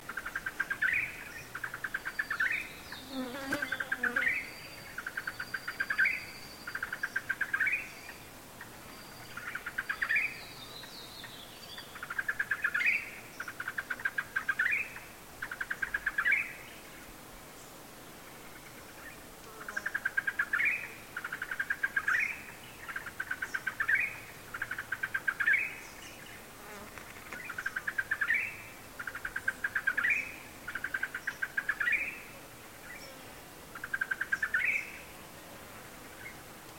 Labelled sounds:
Little Greenbul (Eurillas virens)
- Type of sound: alarm call?
- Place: Station scientifique de Lamto, Ivory Coast
- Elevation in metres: 80
- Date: 2017-02-12 08:30
- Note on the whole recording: Could be an alarm call: a Black Sparrow-hawk was in the vicinity